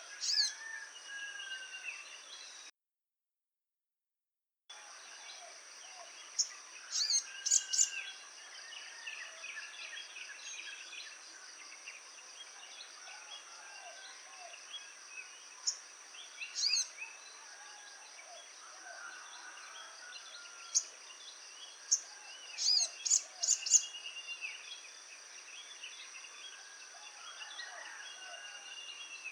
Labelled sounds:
Olive-backed Sunbird (Cinnyris jugularis)
- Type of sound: song